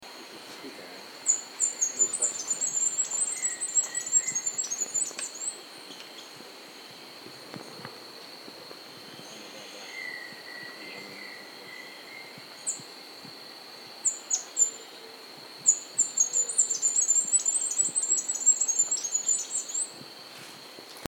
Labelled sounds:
Golden-eyed Flowerpiercer (Diglossa glauca)
- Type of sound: song
- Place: Between tanager camp and barbet camp, Ucayali Region, Peru
- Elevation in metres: 2000
- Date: 2013-09-30 08:34
- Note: ID by Dan Lane, and bird seen in that forest patch (95% certain)